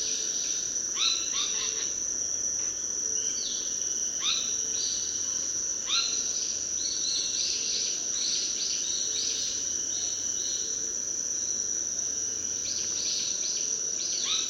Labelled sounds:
Japanese Paradise Flycatcher (Terpsiphone atrocaudata)